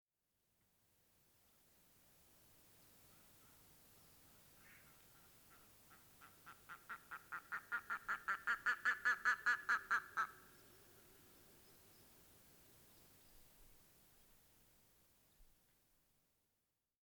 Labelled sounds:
Red-throated Loon (Gavia stellata)
- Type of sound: flight call, wing beats
- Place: Rùm, Highland Council, Scotland, United Kingdom
- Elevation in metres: 10
- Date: 2021-08-28 06:25